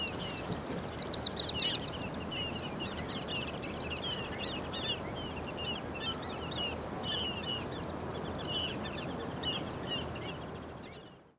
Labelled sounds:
Common Sandpiper (Actitis hypoleucos)
- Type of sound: flight call
- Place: Salinas da Ribeira do Almargem, Tavira, Faro, Portugal
- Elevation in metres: 0
- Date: 2020-05-03 19:45